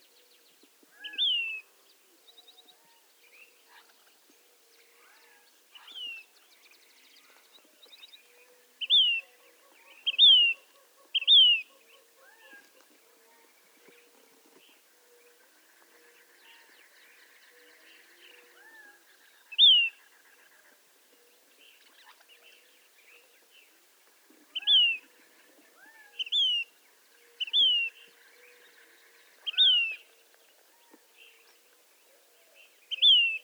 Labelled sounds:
Say's Phoebe (Sayornis saya)
- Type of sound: song